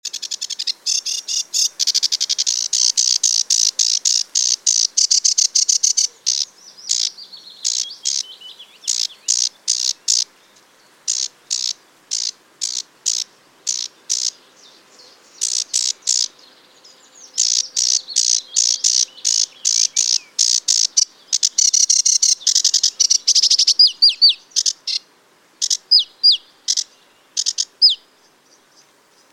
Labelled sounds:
Sedge Warbler (Acrocephalus schoenobaenus)
- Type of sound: song
- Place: Ankeveen, Netherlands
- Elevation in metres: 0
- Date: 2009-04-18 11:00